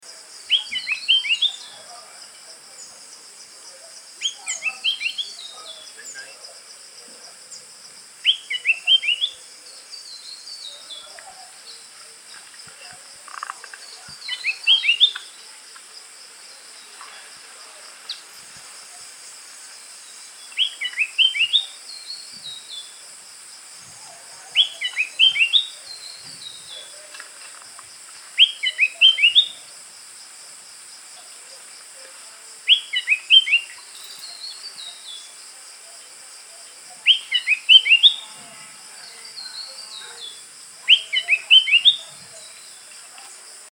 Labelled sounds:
Little Grey Greenbul (Eurillas gracilis)
- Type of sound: song
- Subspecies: extrema
- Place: Kakum NP (walkway), Ghana
- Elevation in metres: 220
- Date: 2016-04-07